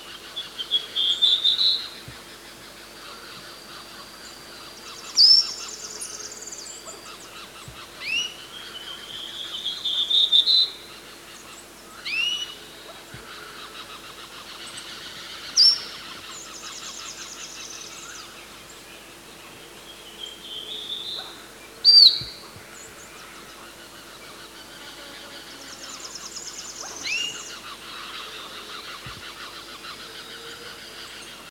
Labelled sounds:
Thick-billed Euphonia (Euphonia laniirostris)